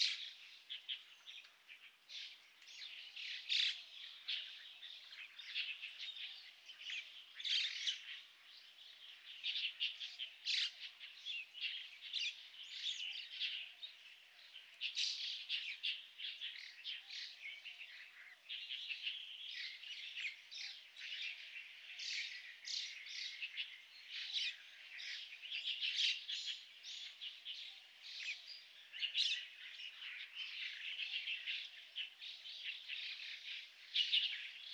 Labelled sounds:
White-cheeked Starling (Spodiopsar cineraceus)
- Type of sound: call